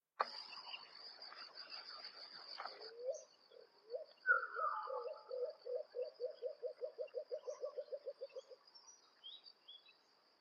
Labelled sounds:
Black Cuckoo-Dove (Turacoena modesta)
- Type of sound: song
- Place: between Suai and the Indonesian border, probably about 5 km from the border, East Timor
- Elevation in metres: 5
- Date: 2005-05-02
- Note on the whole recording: Previously published on AVoCet as AV4340. Certainty: not specifically indicated; recordist normally sees birds recorded and indicates if any question; matches XC 32990. ID determined by: 100%. GPS: Estimate from Google Earth. Habitat: in a quite good patch of forest in a mosaic of forest in various stages of recovery. noise reduced